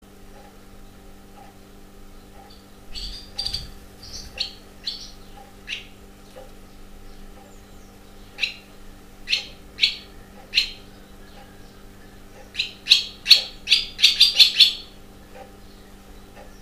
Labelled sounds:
Barn Swallow (Hirundo rustica)
- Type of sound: call, flight call, song
- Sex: female, male
- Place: chiclana, cádiz, andalucía, Spain
- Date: 2017-03-20